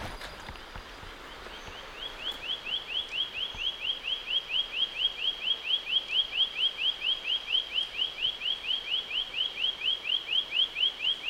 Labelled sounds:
Grey-chested Greenlet (Hylophilus semicinereus)
- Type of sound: song
- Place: San Ignacio de Velasco (near Leticia), José Miguel de Velasco, Santa Cruz Department, Bolivia
- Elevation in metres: 220
- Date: 2021-05-07 09:34